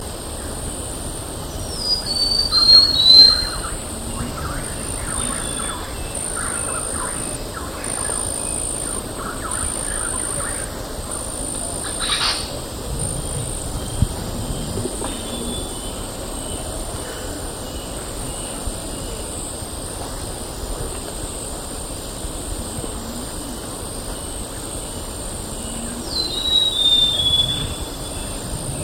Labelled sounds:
Rufous-backed Fantail (Rhipidura rufidorsa)
- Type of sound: song
- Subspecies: rufidorsa
- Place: Waropen Atas, Papua, Indonesia
- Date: 2007-04-30 08:44